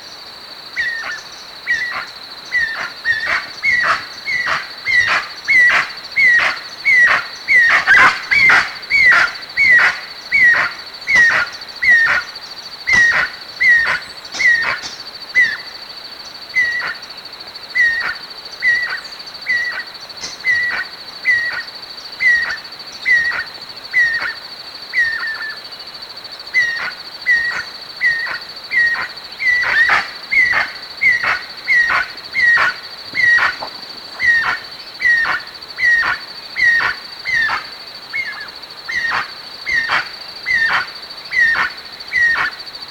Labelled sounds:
Red-faced Guan (Penelope dabbenei)
- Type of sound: call